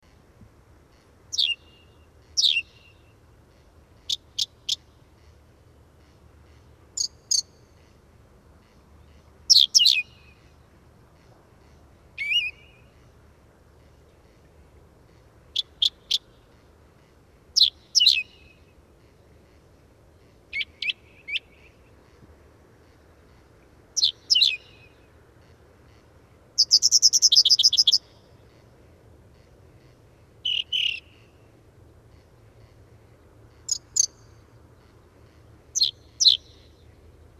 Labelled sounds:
Whinchat (Saxicola rubetra)
- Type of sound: Song
- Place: Våge, Sandsøya, Norway
- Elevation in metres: 6
- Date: 2012-05-25 01:48
- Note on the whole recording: Divergent song